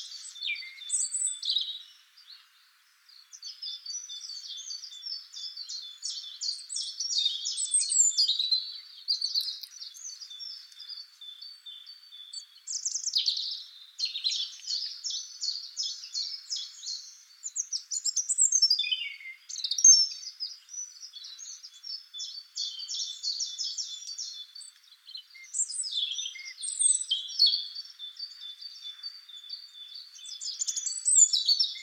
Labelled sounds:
European Robin (Erithacus rubecula)
- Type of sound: song